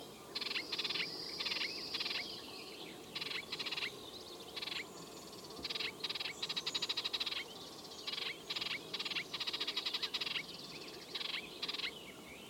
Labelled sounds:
Melodious Warbler (Hippolais polyglotta)
- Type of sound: alarm call, call
- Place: Forest of Fontainebleau (near Arbonne-la-Forêt), Seine-et-Marne, Île-de-France, France
- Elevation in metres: 80
- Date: 2021-06-19 11:30
- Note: alarm type "ictérine"